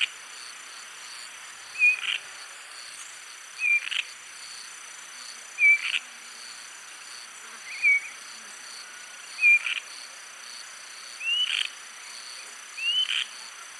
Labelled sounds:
White-tailed Kite (Elanus leucurus)